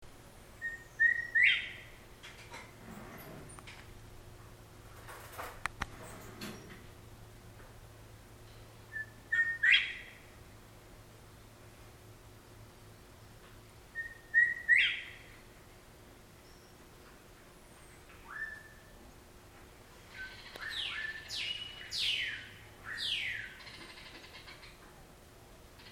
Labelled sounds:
Spot-bellied Bobwhite (Colinus leucopogon)
- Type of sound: song
- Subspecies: sclateri
- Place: El Zamorano, San Antonio de Oriente, Departamento de Francisco Morazán, Honduras
- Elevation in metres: 800
- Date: 2019-10-20 07:30